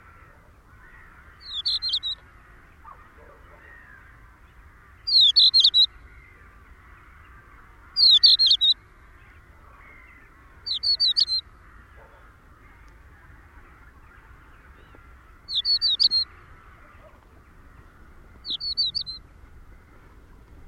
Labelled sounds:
Crested Lark (Galerida cristata)
- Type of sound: song
- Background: Rook (Corvus frugilegus)
- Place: NP Hortobagy, Hungary
- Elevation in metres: 110
- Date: 2010-03-20 18:51